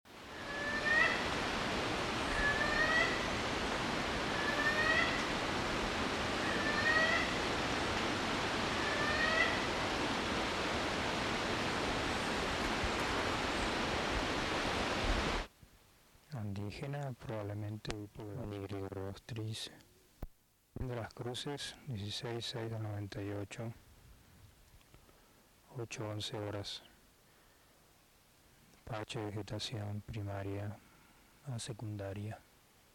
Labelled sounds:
Black-billed Mountain Toucan (Andigena nigrirostris)
- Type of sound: song
- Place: Área La Ceja/Toche, Colombia
- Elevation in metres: 2800
- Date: 1998-07-16